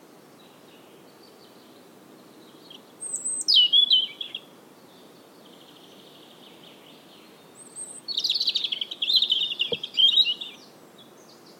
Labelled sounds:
European Robin (Erithacus rubecula)
- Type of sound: song